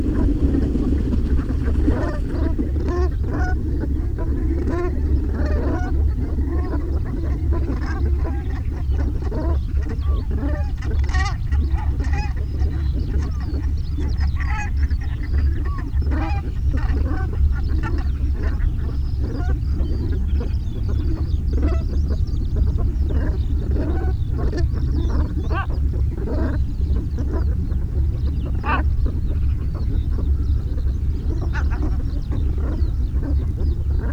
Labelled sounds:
Brant Goose (Branta bernicla)
- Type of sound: call, flight call
- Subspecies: bernicla
- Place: Plage des Gougins (near Saint-Marcouf), Manche, Normandy, France
- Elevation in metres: 0
- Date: 2024-03-06 11:34